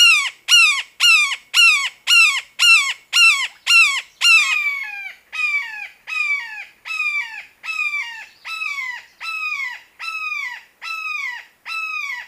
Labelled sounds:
Red-shouldered Hawk (Buteo lineatus)
- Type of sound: call